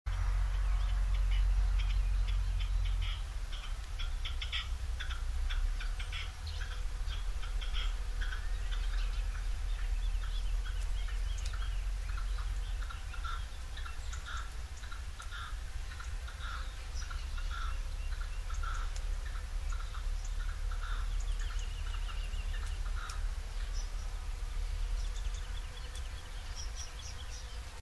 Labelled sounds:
Red-legged Partridge (Alectoris rufa)
- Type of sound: song
- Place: Parque Periurbano Los Villares, Córdoba, Andalucía, Spain
- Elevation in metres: 500
- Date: 2018-01-01